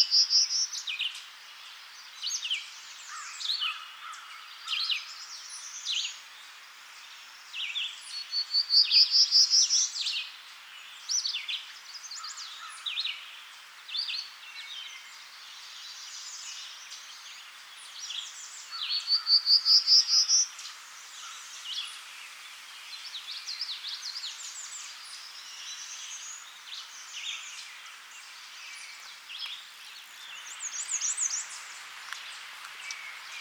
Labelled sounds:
Prairie Warbler (Setophaga discolor)